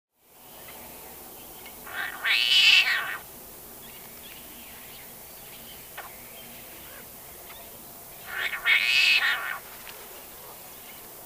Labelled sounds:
Tricolored Blackbird (Agelaius tricolor)
- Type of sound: song
- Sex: male
- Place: Panoche Rd, (near Paicines), San Benito County, California, United States
- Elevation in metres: 280
- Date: 2017-01-25 12:22
- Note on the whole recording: on fence near its flock